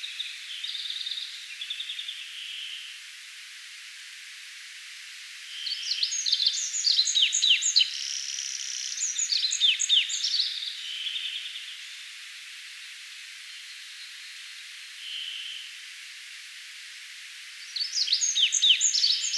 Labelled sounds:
Olive-backed Pipit (Anthus hodgsoni)
- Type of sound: song